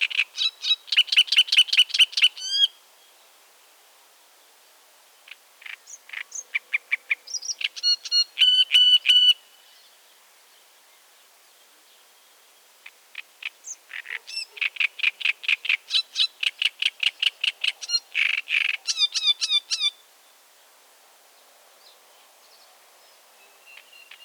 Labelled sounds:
Great Reed Warbler (Acrocephalus arundinaceus)
- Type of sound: song